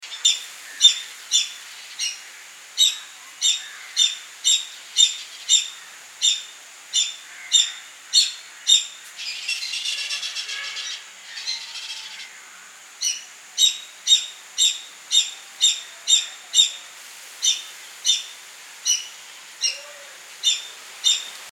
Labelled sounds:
Crowned Hornbill (Lophoceros alboterminatus)
- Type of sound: call
- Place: Wete, North Pemba Region, Tanzania
- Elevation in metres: 10
- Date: 2017-10-20 18:56